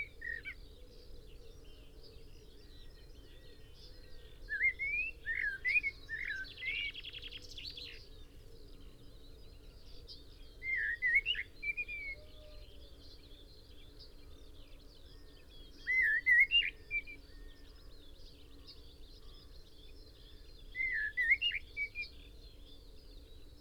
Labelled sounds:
Common Blackbird (Turdus merula)
- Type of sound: song